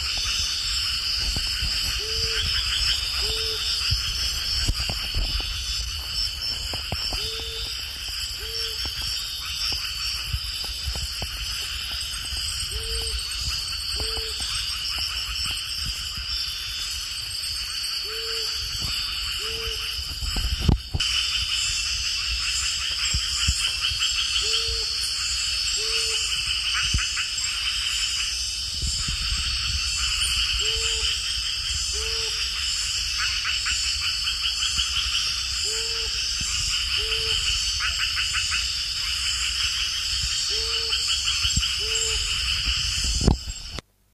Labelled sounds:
Papuan Hawk-Owl (Uroglaux dimorpha)
- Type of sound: call